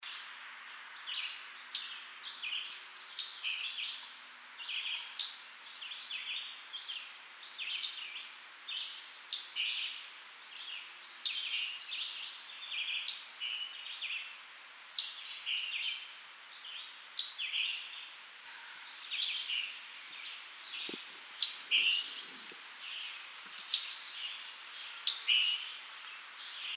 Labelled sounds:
Scarlet Tanager (Piranga olivacea)
- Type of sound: call
- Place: N of Old Mine Rd X Millbrook Rd, Delaware Water Gap area, Warren Co., NJ, United States
- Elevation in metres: 130
- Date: 2012-05-13 12:55
- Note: Natural call from an unseen bird on the top of a hill with mixed oak, maple, hemlock and some Jack Pine. Bird was perched about 10-12m up